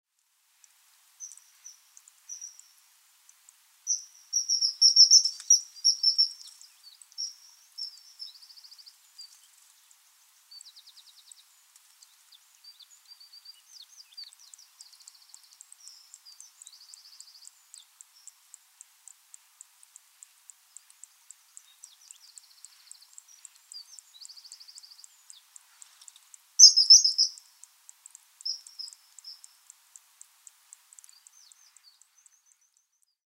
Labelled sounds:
Common Kingfisher (Alcedo atthis)
- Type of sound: call
- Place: Lümanda vald, Saaremaa, Estonia
- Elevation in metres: 0
- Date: 2017-07-25 04:42
- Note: Recorded from Webcam Beaver (Kobras), Lümanda vald, Saaremaa, Estonia